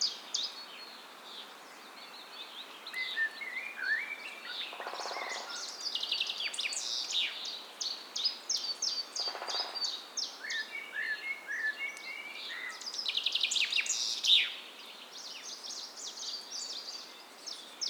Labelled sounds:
Common Chaffinch (Fringilla coelebs)
- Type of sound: song